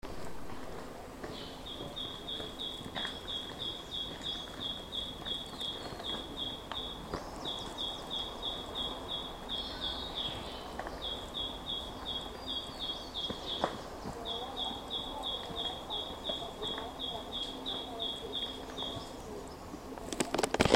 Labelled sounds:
White-throated Treecreeper (Cormobates leucophaea)
- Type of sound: call
- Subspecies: minor
- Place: Mount Hypipamee, Australia
- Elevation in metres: 950
- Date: 2013-10-08 16:30